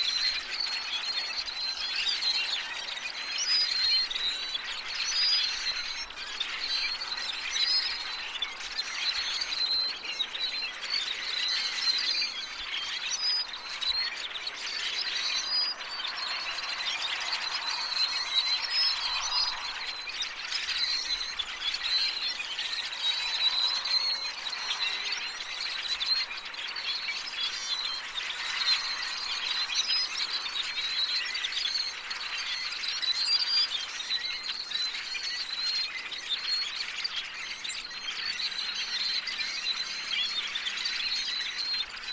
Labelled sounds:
Rusty Blackbird (Euphagus carolinus)